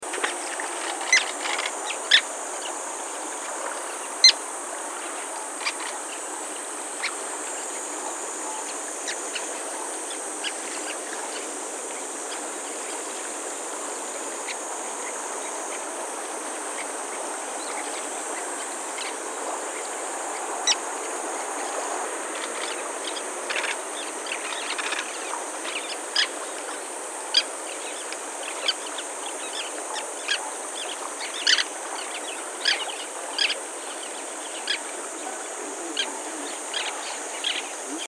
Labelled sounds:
Roseate Tern (Sterna dougallii)
- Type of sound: flight call
- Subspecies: bangsi
- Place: Nago, Okinawa Prefecture, Japan
- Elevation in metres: 0
- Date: 2013-06-14 16:01